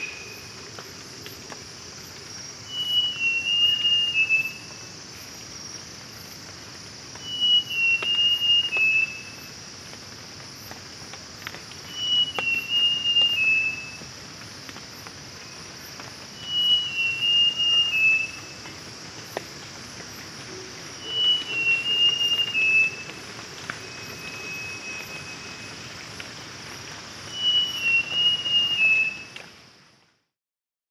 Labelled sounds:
Rusty Mouse-warbler (Origma murina)
- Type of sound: song